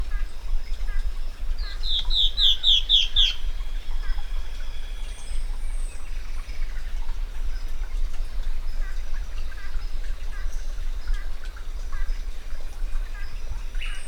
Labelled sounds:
Star-throated Antwren (Rhopias gularis)
- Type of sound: song
- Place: Macarani, Bahia, Brazil
- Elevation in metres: 320
- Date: 2016-09-29 10:00